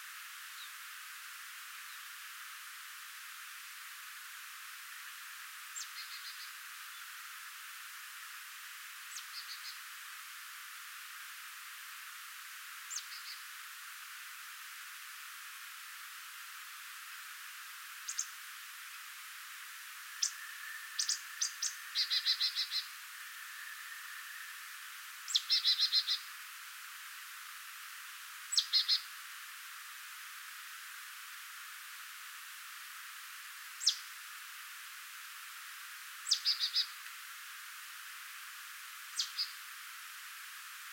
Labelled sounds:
Marsh Tit (Poecile palustris)
- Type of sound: call